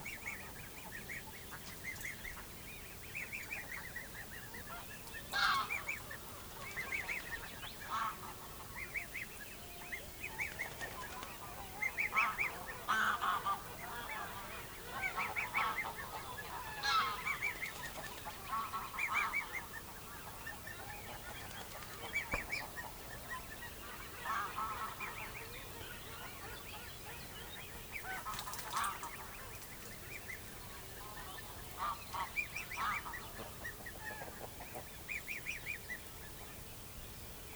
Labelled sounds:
Greylag Goose (Anser anser)